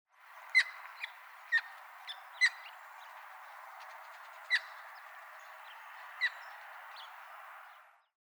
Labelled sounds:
Black-throated Magpie-Jay (Calocitta colliei)
- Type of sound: call
- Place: Bird and Butterfly Garden, Tijuana River Valley Regional Park, San Diego Co, California, United States
- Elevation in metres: 10
- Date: 2012-12-09 07:39
- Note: A feral population have bred in the area for a number of years. They're likely from escaped pets from just across the boarder in Tijuana, Mexico